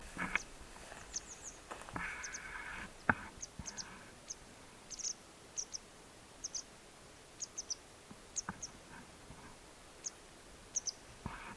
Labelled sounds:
Grey Wagtail (Motacilla cinerea)
- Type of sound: call
- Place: Bulgan, Ömnögovi, Mongolia
- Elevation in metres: 1400
- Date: 2017-05-21 18:00